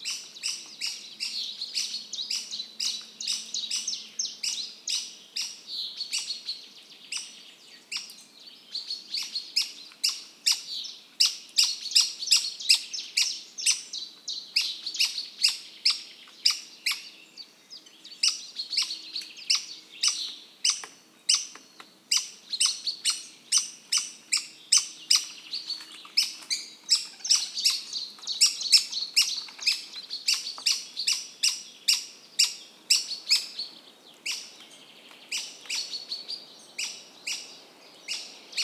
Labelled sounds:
Great Spotted Woodpecker (Dendrocopos major)
- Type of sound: call